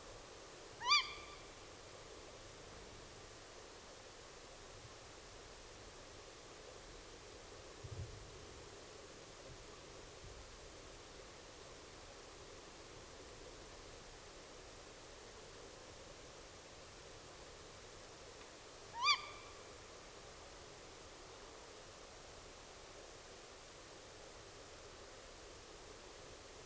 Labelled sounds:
Tawny Owl (Strix aluco)
- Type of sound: duet